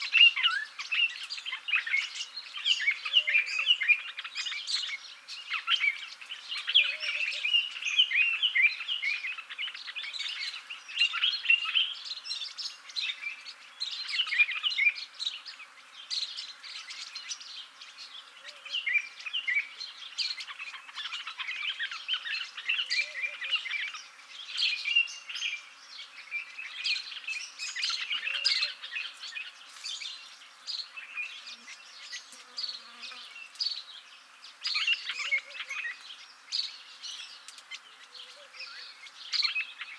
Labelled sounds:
Orange River White-eye (Zosterops pallidus)
- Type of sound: call